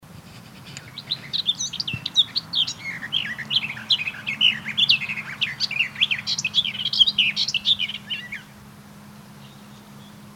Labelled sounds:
Garden Warbler (Sylvia borin)
- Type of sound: song
- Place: Fairyhill, Denmark
- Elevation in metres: 25
- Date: 1982-05-24
- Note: Tape ref. 1B 629-645